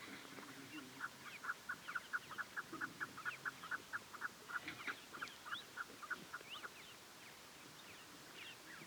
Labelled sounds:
Chukar Partridge (Alectoris chukar)
- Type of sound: call, flight call, nocturnal flight call
- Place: Chandmani, Khovd, Mongolia
- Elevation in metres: 3200
- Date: 2022-08-26 06:00